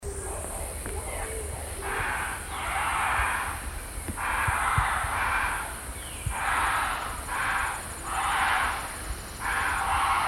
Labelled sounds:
Buff-headed Coucal (Centropus milo)
- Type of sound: call
- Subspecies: milo
- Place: Mt Austen, Guadalcanal, Solomon Islands
- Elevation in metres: 360
- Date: 2006-11-19 08:20
- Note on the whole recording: Tape ref. A 618-664